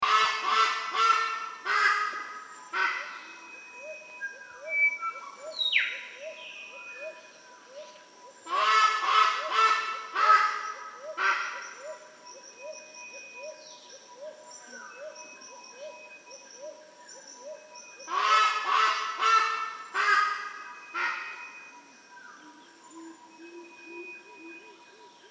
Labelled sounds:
Black-billed Brushturkey (Talegalla fuscirostris)
- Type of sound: call
- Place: Varirata National Park, National Capital District, Papua New Guinea
- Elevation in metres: 850
- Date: 2016-09-04 12:33